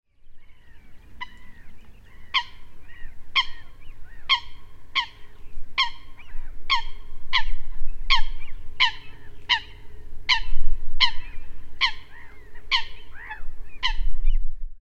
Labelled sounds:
Eurasian Coot (Fulica atra)
- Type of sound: alarm call
- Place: Han Vejle, Fjerritslev, North Jylland, Denmark
- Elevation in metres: 2
- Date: 2009-03-29 12:39